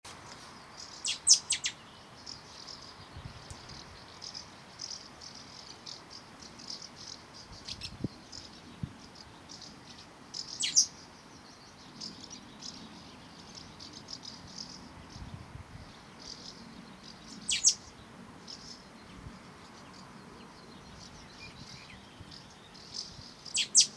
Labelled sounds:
Common Blackbird (Turdus merula)
- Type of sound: call
- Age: juvenile
- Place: Gotland, Gotlands län, Sweden
- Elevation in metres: 30
- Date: 2020-05-24 10:00
- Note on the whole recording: Contact call of juvenile just fledged